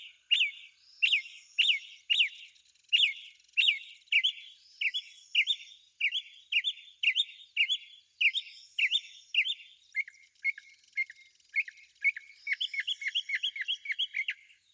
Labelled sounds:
Northern Mockingbird (Mimus polyglottos)
- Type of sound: song